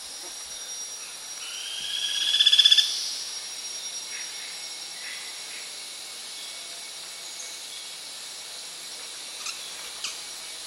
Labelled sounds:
Buff-necked Woodpecker (Meiglyptes tukki)
- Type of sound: call
- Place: Sepilok Forest Edge Resort, Sepilok, Sabah, Borneo, Malaysia
- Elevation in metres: 20
- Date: 2013-08-18 13:00